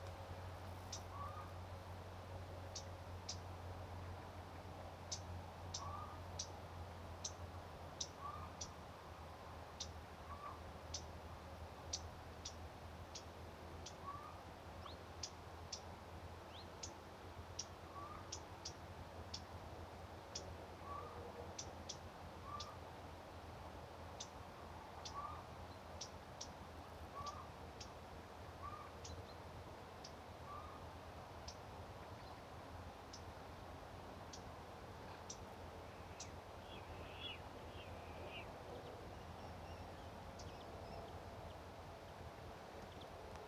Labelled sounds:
Cetti's Warbler (Cettia cetti)
- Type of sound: call
- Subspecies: orientalis
- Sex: male
- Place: Çatalağıl Köyü, Nilüfer, Bursa, Turkey
- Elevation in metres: 0
- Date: 2015-12-09 10:00
- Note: Recorded using Nokia Lumia 635 with Audio Recorder HiFi app; edited with Audacity: high- and low-pass filter and amplification. Partly cloudy skies, no wind, 13°C. A Cetti's Warbler was calling from dense reeds on the edge of the marsh at Uluabat Gölü